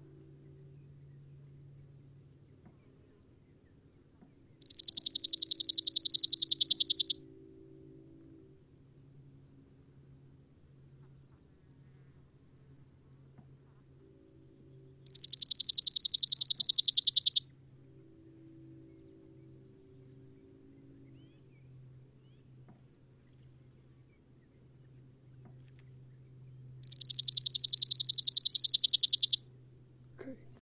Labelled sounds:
Brewer's Sparrow (Spizella breweri)